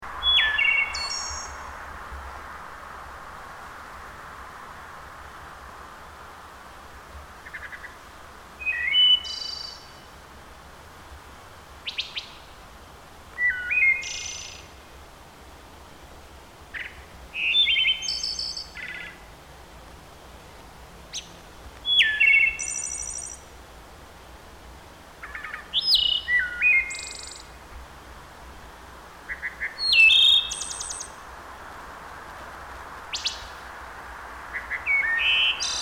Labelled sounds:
Wood Thrush (Hylocichla mustelina)
- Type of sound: song
- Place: 721 Middle Turnpike, Mansfield, Tolland County, Connecticut, United States
- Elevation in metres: 180
- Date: 2022-05-15 20:30
- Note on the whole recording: bird vocalizing after dark in tall Ash tree